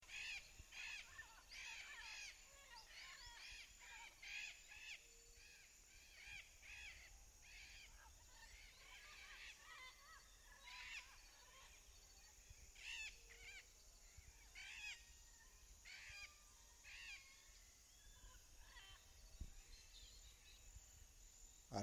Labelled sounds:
Blue-headed Macaw (Primolius couloni)
- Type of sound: song
- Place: Sena Madureira, Acre, Brazil
- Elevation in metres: 200
- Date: 2017-03-14 06:30